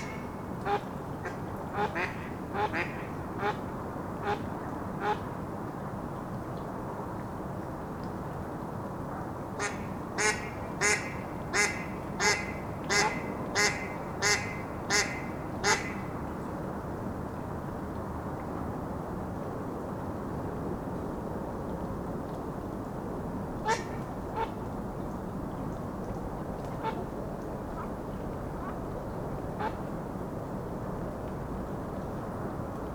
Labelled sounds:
Mallard (Anas platyrhynchos)
- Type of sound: call